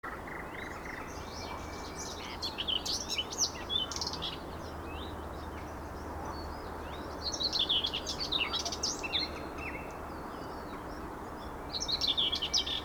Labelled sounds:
Common Whitethroat (Curruca communis)
- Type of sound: flight call, song
- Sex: male
- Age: adult
- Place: Cheboksary, Gorod Cheboksary, Chuvashia, Russian Federation
- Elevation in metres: 150
- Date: 2020-04-21 08:00